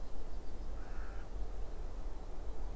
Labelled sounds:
Hooded Crow (Corvus cornix)
- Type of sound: call
- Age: adult
- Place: Kristinelund, Mörbylånga Municipality, Kalmar län, Sweden
- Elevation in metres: 20
- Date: 2022-05-13 04:43